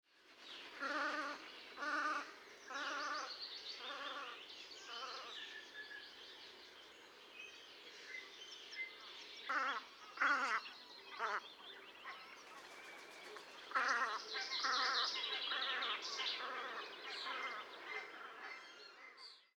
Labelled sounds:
Velvet Scoter (Melanitta fusca)
- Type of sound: flight call, song
- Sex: female
- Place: Stora Karlsö, Gotland, Sweden
- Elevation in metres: 30
- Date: 2019-06-05 05:18